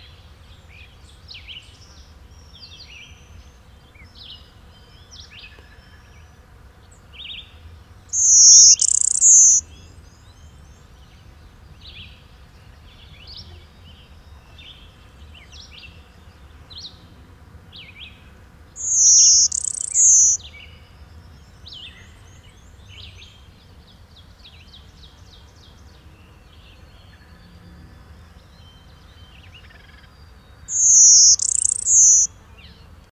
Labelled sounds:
Golden-winged Warbler (Vermivora chrysoptera)
- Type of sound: song